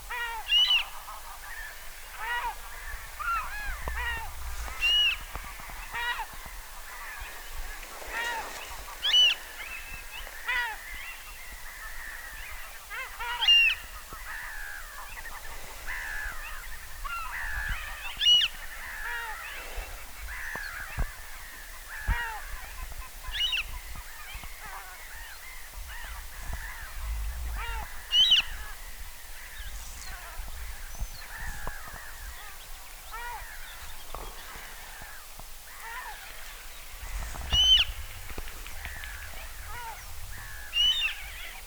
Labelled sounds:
Western Marsh Harrier (Circus aeruginosus)
- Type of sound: flight call